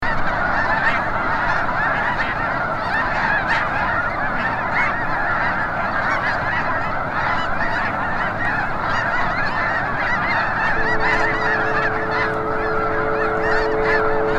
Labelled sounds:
Snow Goose (Anser caerulescens)
- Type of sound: call
- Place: Bosque del Apache WR, Socorro County, New Mexico, United States
- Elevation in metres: 1400
- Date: 2013-12-31 07:02
- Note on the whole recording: Recorded from the "flight deck". Estimated 8000 individuals on this particular pond at the time